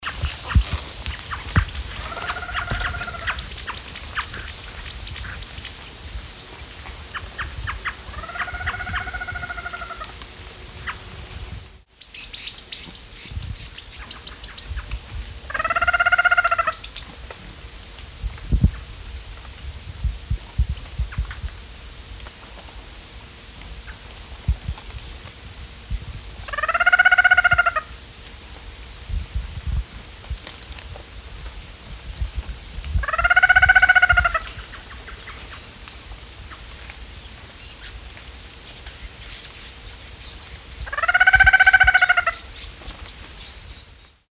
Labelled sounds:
Utcubamba Tapaculo (Scytalopus intermedius)
- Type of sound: call
- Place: Amazonas: between Leimebamba and Abra Barro Negro, 2900 m, Peru
- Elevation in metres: 2900
- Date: 2000-01-28 10:30
- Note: date and time approximate. First 12 s nv, rest after pb